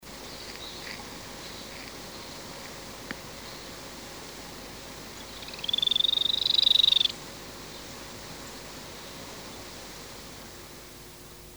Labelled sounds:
Cordilleran Canastero (Asthenes modesta)
- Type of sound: song
- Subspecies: modesta
- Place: Oruro: Callipampa, Bolivia
- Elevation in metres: 3680
- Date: 1984-01-06